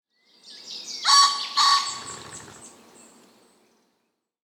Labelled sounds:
Common Pheasant (Phasianus colchicus)
- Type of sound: song
- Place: Ziarat, Golestan Province, Iran
- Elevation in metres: 1200
- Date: 2022-04-27 10:20